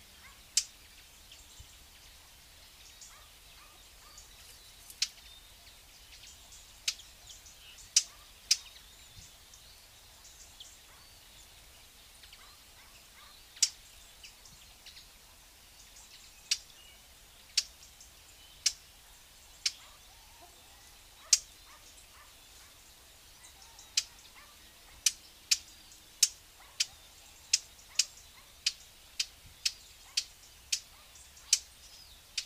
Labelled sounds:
Eurasian Blackcap (Sylvia atricapilla)
- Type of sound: call